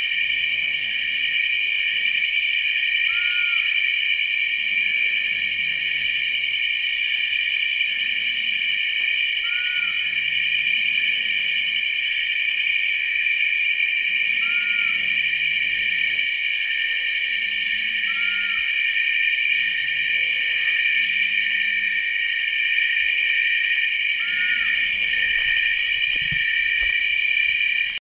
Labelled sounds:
Sandy Scops Owl (Otus icterorhynchus)
- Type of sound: song